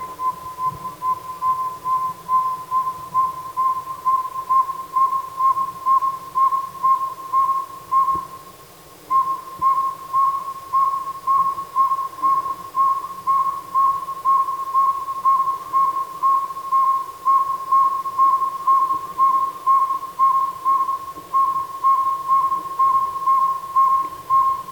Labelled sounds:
Northern Saw-whet Owl (Aegolius acadicus)
- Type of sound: song
- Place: Washington (near Waitsburg), Walla Walla County, Washington, United States
- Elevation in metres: 1100
- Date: 2017-02-12 06:00
- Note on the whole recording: one of 4 owls that started singing about an hour before dawn, they sang for 15 minutes and then all stopped